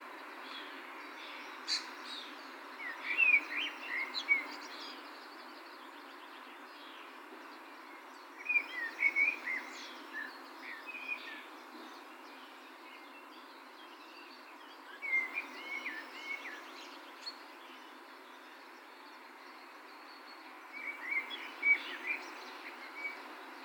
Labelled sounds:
Common Blackbird (Turdus merula)
- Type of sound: call, song
- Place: Bobingen / Schwettinger -in Bayern, Germany
- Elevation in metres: 516
- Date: 2021-05-10